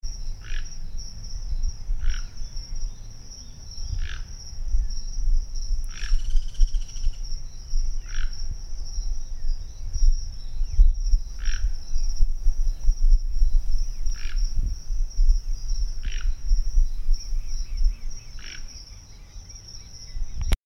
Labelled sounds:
Toco Toucan (Ramphastos toco)
- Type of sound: call
- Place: Iporá, State of Goiás, Brazil
- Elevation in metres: 600
- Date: 2013-12-19 07:04
- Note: The specimen was recorded in altered Cerrado in "Fazenda Macaco". This record is part of the data for Mateus França de Souza's studies, UEG-RENAC